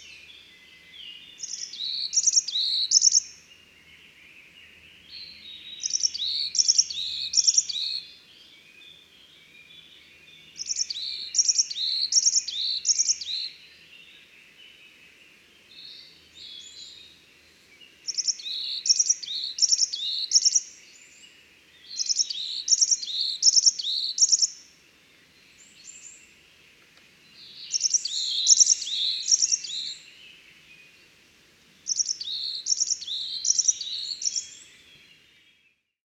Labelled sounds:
Varied Tit (Sittiparus varius)
- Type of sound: song